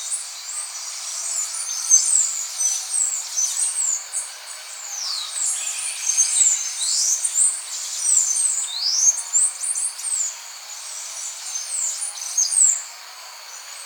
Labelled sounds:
Bananaquit (Coereba flaveola)
- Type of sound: song